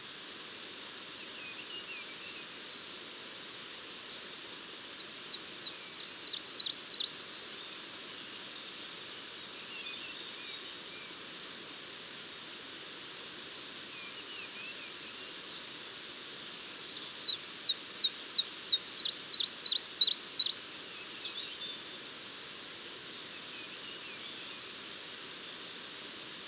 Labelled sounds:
Common Chiffchaff (Phylloscopus collybita)
- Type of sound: song